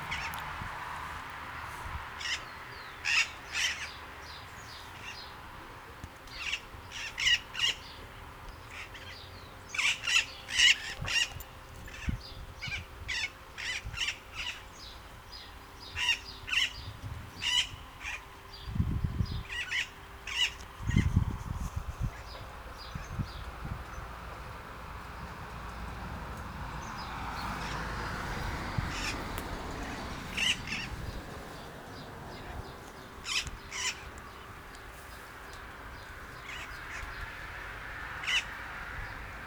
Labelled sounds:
Slender-billed Parakeet (Enicognathus leptorhynchus)